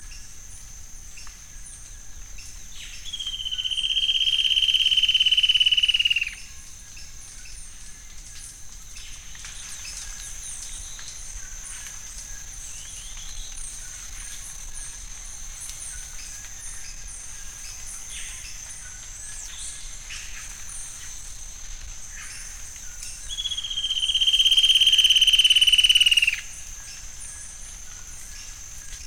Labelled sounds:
White-browed Antbird (Myrmoborus leucophrys)
- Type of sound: song
- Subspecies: angustirostris
- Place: Km 67 area, Bolivar, Venezuela
- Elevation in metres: 100
- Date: 1994-10-21 05:50
- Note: ID certainty 100%. (Archiv. tape 13 side A track 28 seq. A)